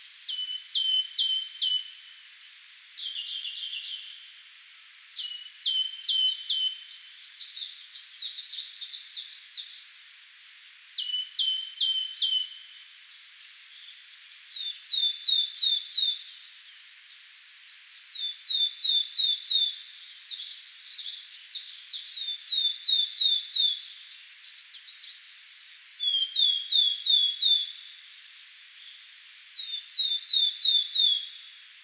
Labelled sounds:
Willow Tit (Poecile montanus)
- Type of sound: song